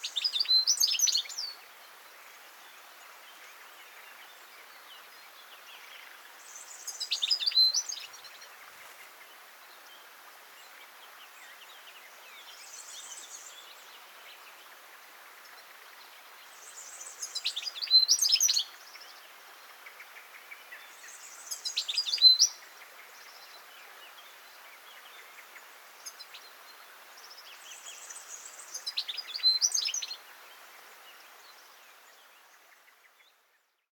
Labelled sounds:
European Goldfinch (Carduelis carduelis)
- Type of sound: song